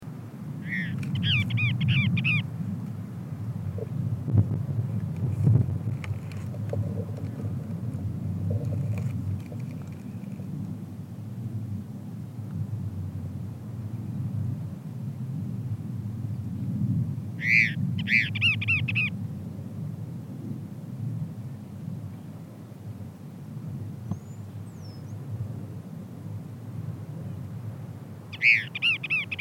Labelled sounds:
Cassin's Kingbird (Tyrannus vociferans)
- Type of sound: song
- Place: Cottonwood Canyon, Las Animas County, Colorado, United States
- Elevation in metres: 1500
- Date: 2013-05-26 09:48